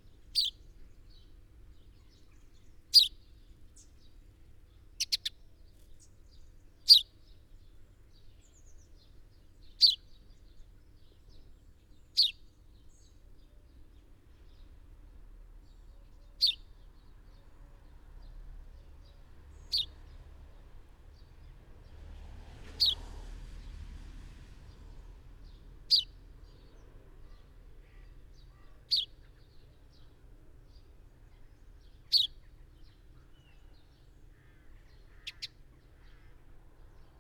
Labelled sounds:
Eurasian Tree Sparrow (Passer montanus)
- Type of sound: call